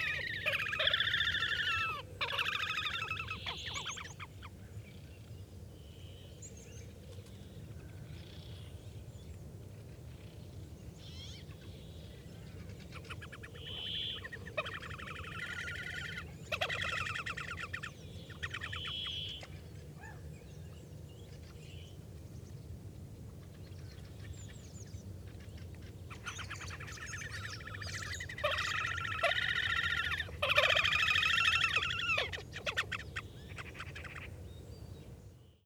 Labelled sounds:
Horned Grebe (Podiceps auritus)
- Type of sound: call